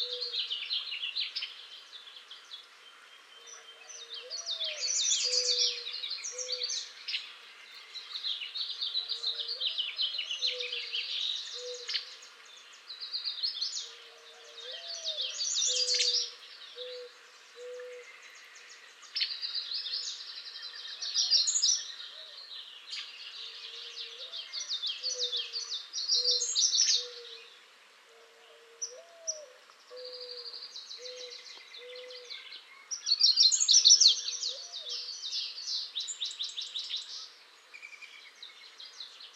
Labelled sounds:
American Yellow Warbler (Setophaga aestiva)
- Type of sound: song